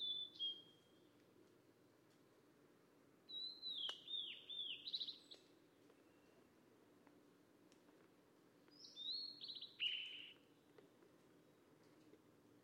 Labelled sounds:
Blue-and-white Flycatcher (Cyanoptila cyanomelana)
- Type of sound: song